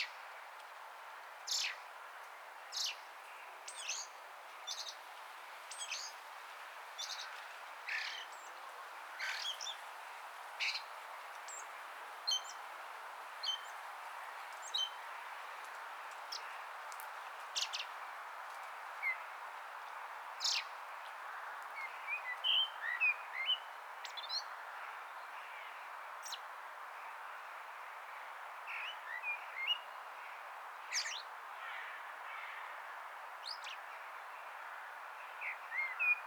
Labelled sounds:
Common Blackbird (Turdus merula)
- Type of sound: subsong